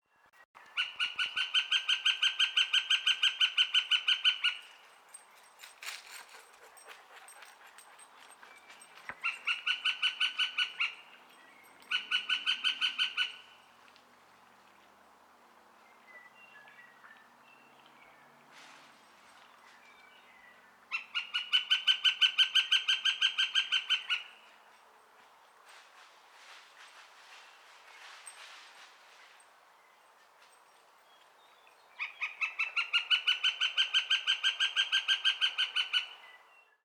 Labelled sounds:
Northern Flicker (Colaptes auratus)
- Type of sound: song
- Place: Crow Valley, Weld County, Colorado, United States
- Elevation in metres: 1500
- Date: 2017-03-30 2:17
- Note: Singing from a dead limb of a Cottonwood Tree about 50 feet up. My dog was also sniffing around and jingling his tags